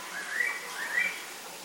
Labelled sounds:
Fairy Pitta (Pitta nympha)
- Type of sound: song
- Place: Jiji Township, Nantou County, Taiwan
- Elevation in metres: 300
- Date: 2013-04-29 09:30